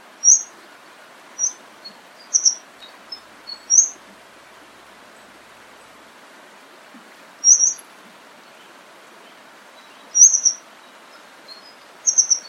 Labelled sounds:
Grey Wagtail (Motacilla cinerea)
- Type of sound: call
- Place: Gmina Zarszyn (near Pastwiska), Powiat sanocki, Podkarpackie, Poland
- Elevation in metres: 340
- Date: 2021-05-15 14:57
- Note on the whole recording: Proszę o pomoc w identyfikacji